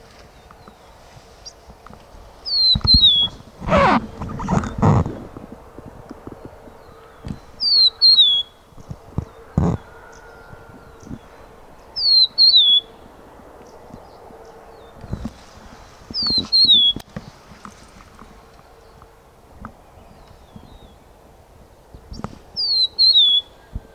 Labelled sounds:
Rufous-naped Lark (Mirafra africana)